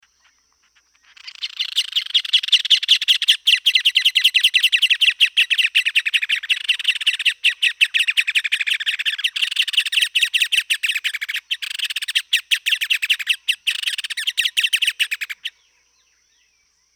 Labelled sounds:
Grey-crested Cacholote (Pseudoseisura unirufa)
- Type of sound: song
- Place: Fazenda Santa Tereza, Rio Pixaim, Mato Grosso, Brazil
- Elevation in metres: 110
- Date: 2012-10-14 05:40
- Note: duet song in response to playback of XC111518